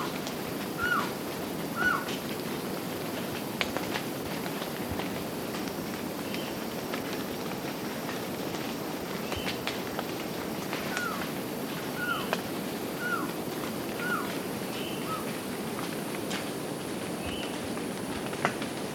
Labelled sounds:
Masked Trogon (Trogon personatus)